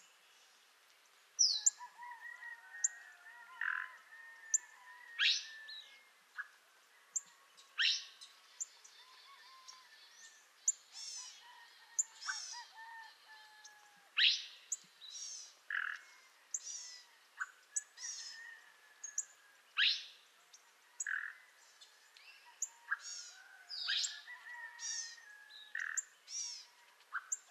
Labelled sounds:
Blue Mockingbird (Melanotis caerulescens)
- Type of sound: song